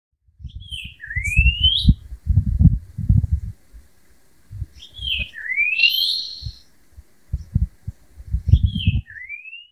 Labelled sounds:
Blue-winged Laughingthrush (Trochalopteron squamatum)
- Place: Lepchajagat, Darjeeling, West Bengal, India
- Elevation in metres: 2200
- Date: 2021-09-28 09:00